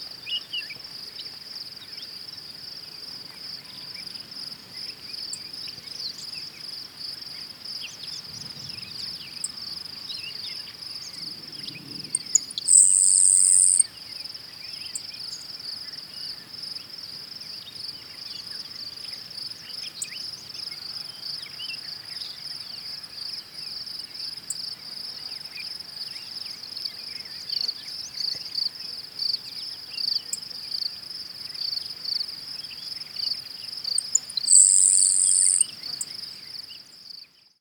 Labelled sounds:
Grasshopper Sparrow (Ammodramus savannarum)
- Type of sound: song